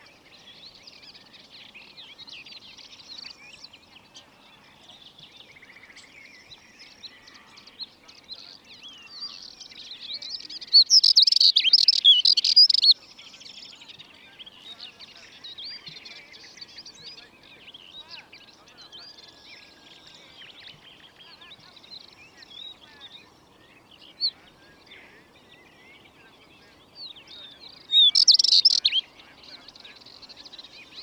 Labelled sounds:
Spectacled Warbler (Curruca conspicillata)
- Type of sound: song